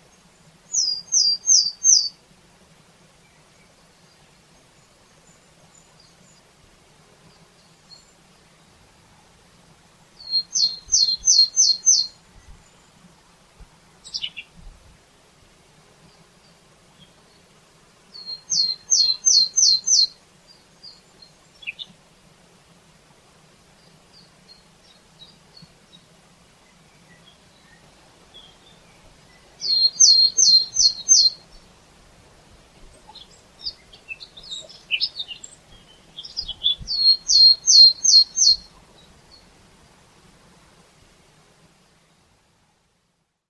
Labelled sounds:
Willow Tit (Poecile montanus)
- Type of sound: song